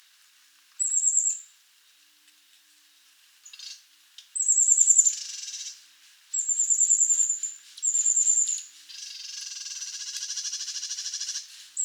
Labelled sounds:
Bridled Titmouse (Baeolophus wollweberi)
- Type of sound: call
- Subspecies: caliginosus
- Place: Santo Tomás Mazaltepec, San Andrés Zautla, Oaxaca, Mexico
- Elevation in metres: 1800
- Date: 2022-07-09 11:17